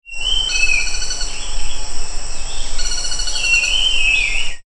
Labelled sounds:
Greater Flameback (Chrysocolaptes guttacristatus)
- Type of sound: call
- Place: Mile 57 A transect, Tenasserim, Myanmar
- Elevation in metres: 190
- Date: 2006-10-17 08:19